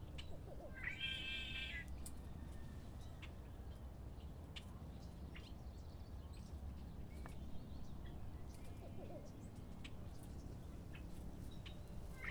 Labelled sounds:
Red-winged Blackbird (Agelaius phoeniceus)
- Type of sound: song